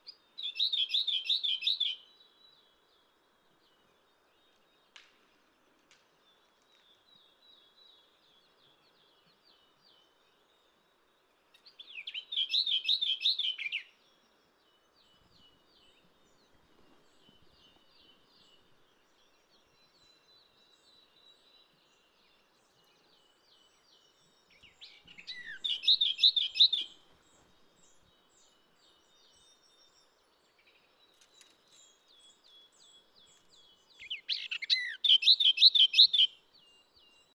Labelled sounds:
Lesser Whitethroat (Curruca curruca)
- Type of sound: song